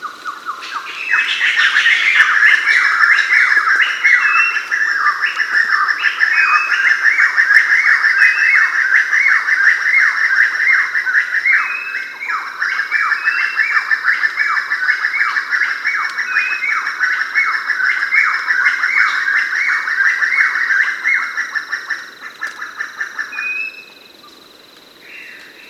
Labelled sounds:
Black-hooded Laughingthrush (Garrulax milleti)
- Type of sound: call